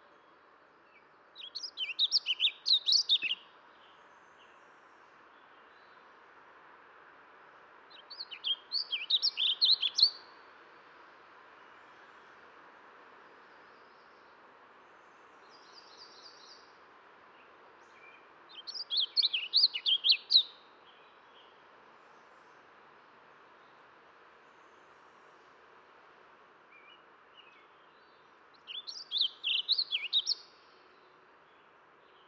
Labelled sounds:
Warbling Vireo (Vireo gilvus)
- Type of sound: song